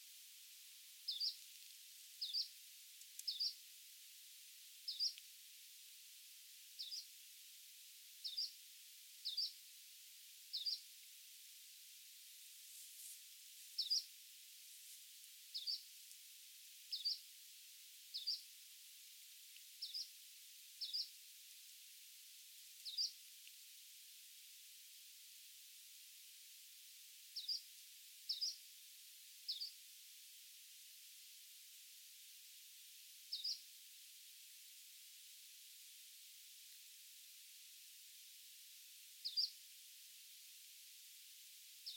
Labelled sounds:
Hume's Leaf Warbler (Phylloscopus humei)
- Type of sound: call
- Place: Río Cardeña, Blascoeles, Ávila, Spain
- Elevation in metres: 1000
- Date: 2020-02-05 16:00